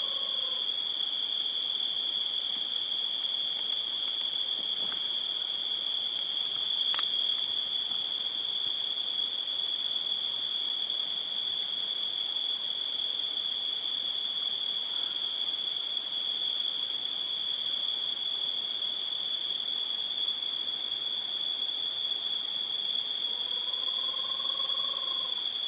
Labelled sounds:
West Peruvian Screech Owl (Megascops roboratus)
- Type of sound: song